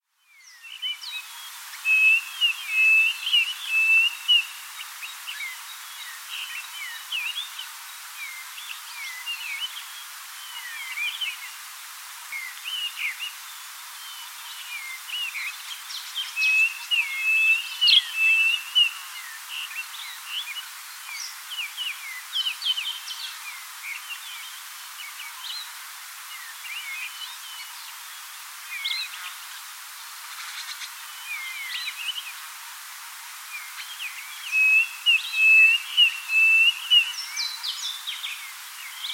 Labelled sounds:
Klaas's Cuckoo (Chrysococcyx klaas)
- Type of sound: song
- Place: Southwell, near Grahamstown, Western District, Eastern Cape, South Africa
- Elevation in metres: 220
- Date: 2016-10-28 07:14